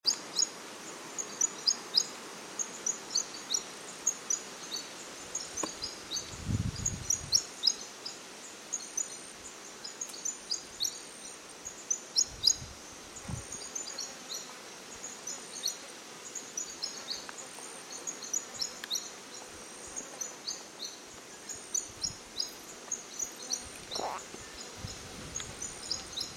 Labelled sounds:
Boulder Chat (Pinarornis plumosus)
- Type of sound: alarm call
- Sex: female, male
- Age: adult
- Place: Lilongwe, Central Region, Malawi
- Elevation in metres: 1400
- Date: 2019-11-08 11:30
- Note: A pair of birds alarm calling from a rocky area near the summit of a hill in miombo woodland